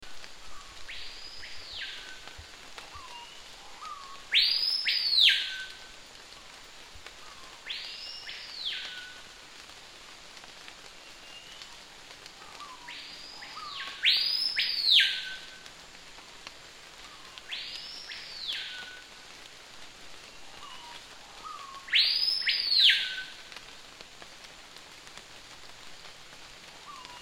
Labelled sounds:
Screaming Piha (Lipaugus vociferans)
- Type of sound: song
- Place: Pastaza, Datem del Marañón Province, Loreto, Peru
- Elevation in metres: 150
- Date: 2019-06-29 08:21
- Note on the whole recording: Recording not modified. Primary poor-soil rainforest. At least seven individuals singing, in the rain